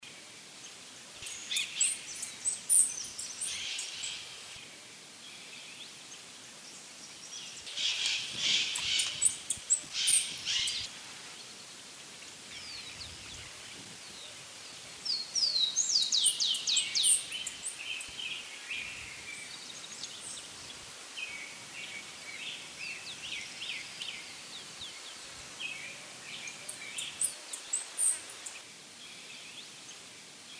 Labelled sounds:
Moss-backed Sparrow (Arremon dorbignii)
- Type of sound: song
- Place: Tunal, Comarapa, Santa Cruz, Bolivia
- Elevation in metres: 1720
- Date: 2021-02-20 16:00
- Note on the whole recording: DCB 823-18